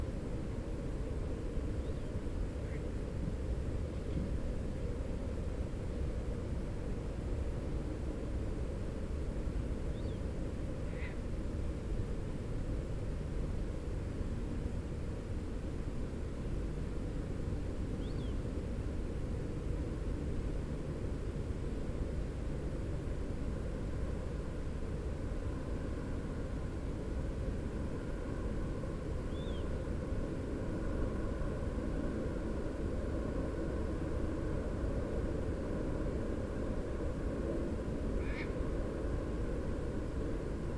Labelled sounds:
Caspian Tern (Hydroprogne caspia)
- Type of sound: nocturnal flight call
- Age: adult, juvenile
- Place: Wolfenbüttel, Niedersachsen, Germany
- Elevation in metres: 90
- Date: 2021-10-08 00:10